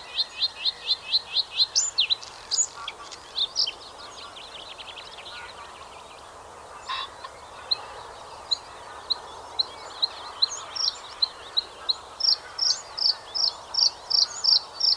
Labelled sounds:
Bluethroat (Luscinia svecica)
- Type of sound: song